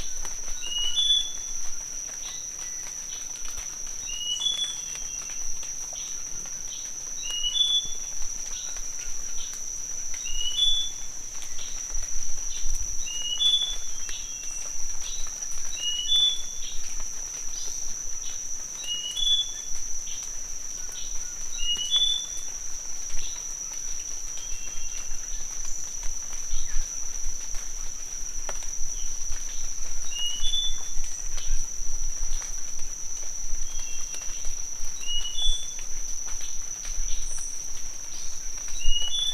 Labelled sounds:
Varied Solitaire (Myadestes coloratus)
- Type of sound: song